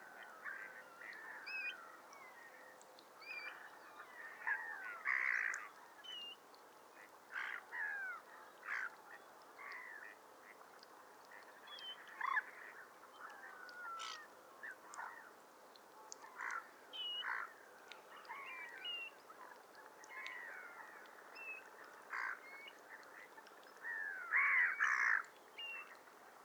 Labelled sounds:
European Golden Plover (Pluvialis apricaria)
- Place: Sainte-Gemmes-sur-Loire, Maine-et-Loire, Pays de la Loire, France
- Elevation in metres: 20
- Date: 2021-03-01 08:00